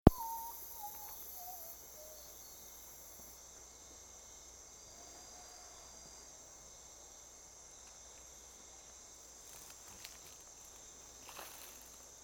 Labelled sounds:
Common Potoo (Nyctibius griseus)
- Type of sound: song
- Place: Talari Lodge, Costa Rica
- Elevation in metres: 700
- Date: 2019-03-07 17:30